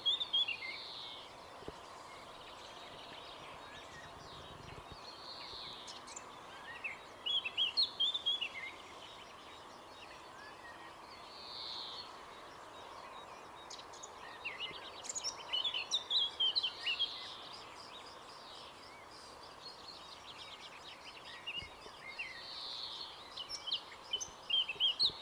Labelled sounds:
Eurasian Blackcap (Sylvia atricapilla)
- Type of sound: song